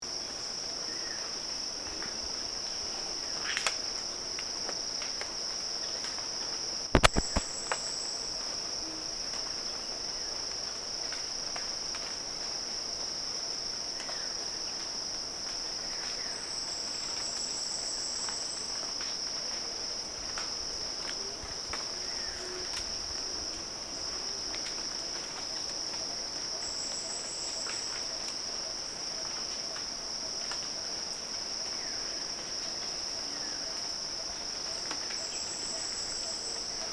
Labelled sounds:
Wattled Broadbill (Sarcophanops steerii)
- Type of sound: call
- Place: Mindanao; Zamboanga Watershed, Japa, Philippines
- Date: 2009-12-12
- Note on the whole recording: Previously published on AVoCet as AV8094. Certainty: 100%. ID determined by: not specifically indicated; recordist normally sees birds recorded and indicates if any question. GPS: estimate